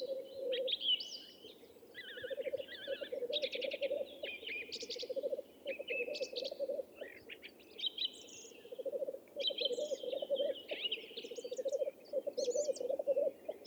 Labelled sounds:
Black Grouse (Lyrurus tetrix)
- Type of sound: lekking